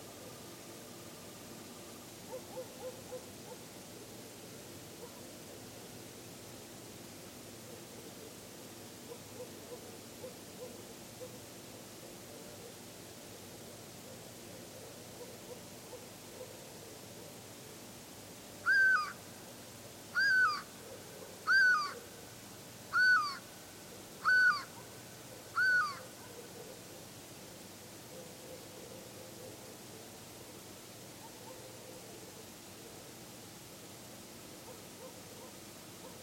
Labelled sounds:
Great Spotted Cuckoo (Clamator glandarius)